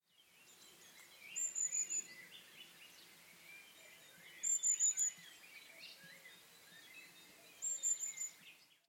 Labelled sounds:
Long-tailed Tit (Aegithalos caudatus)
- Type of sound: call
- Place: Peillon, Alpes-Maritimes, Provence-Alpes-Côte d'Azur, France
- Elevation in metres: 360
- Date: 2015-05-01 19:30